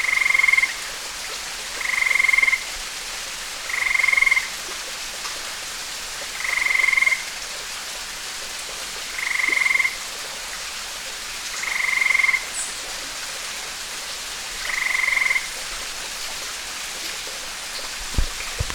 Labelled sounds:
Stiles's Tapaculo (Scytalopus stilesi)
- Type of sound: song